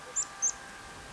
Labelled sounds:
Meadow Pipit (Anthus pratensis)
- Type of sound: flight call
- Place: Cabanas de Tavira (near Tavira), Tavira, Faro, Portugal
- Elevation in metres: 0
- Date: 2020-01-13 17:28